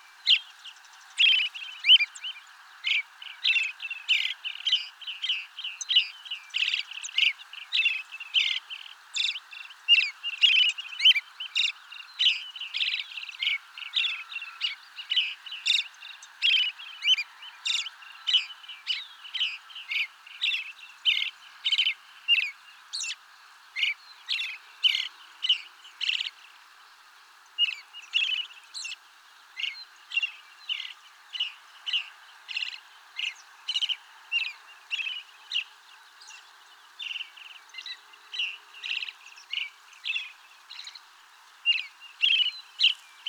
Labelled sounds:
American Robin (Turdus migratorius)
- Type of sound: song